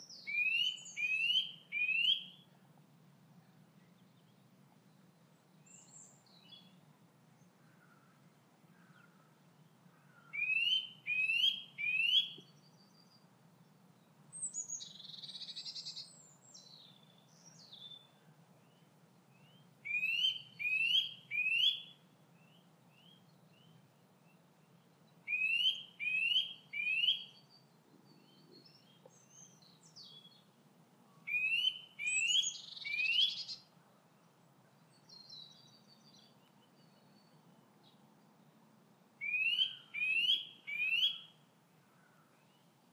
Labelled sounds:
Eurasian Nuthatch (Sitta europaea)
- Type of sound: call
- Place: Dahme-Spreewald (near Heidesee), Brandenburg, Germany
- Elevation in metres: 40
- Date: 2022-03-17 12:40